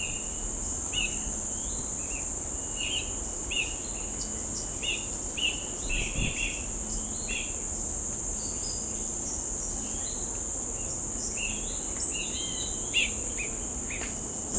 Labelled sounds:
Cinereous Bulbul (Hemixos cinereus)
- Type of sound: song
- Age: adult
- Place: Dairy Farm Nature Park, Singapore
- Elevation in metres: 50
- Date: 2022-02-05 11:02